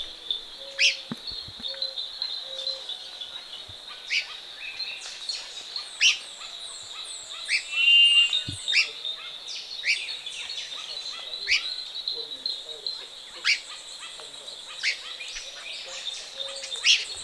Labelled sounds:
Greater Antillean Elaenia (Elaenia fallax)
- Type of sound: call
- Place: Zapotén, Independencia, Dominican Republic
- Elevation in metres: 1400
- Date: 2012-03-19